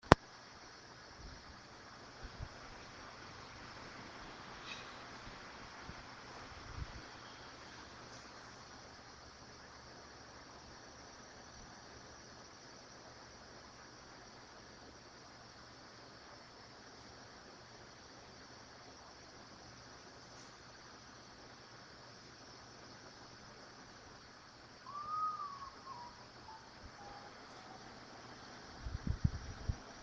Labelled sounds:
Common Potoo (Nyctibius griseus)
- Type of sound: song
- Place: Barra Mansa, Barra Mansa, Rio de Janeiro, Brazil
- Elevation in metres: 380
- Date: 2018-10-23 01:13